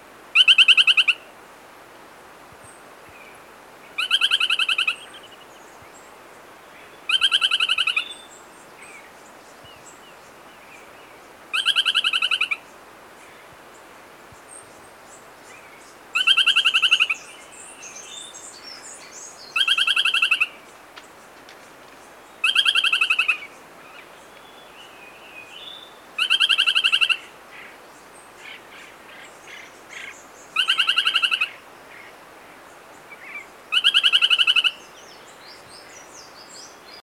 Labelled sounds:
Spillmann's Tapaculo (Scytalopus spillmanni)
- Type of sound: song